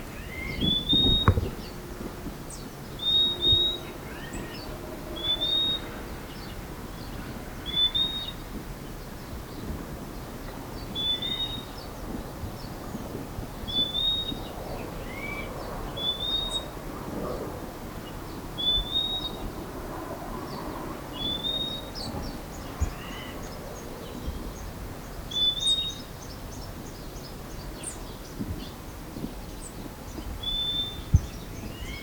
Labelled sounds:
Purple-throated Euphonia (Euphonia chlorotica)
- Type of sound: call, song
- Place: Brotas, Brotas, São Paulo, Brazil
- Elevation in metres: 650
- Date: 2017-09-07 17:00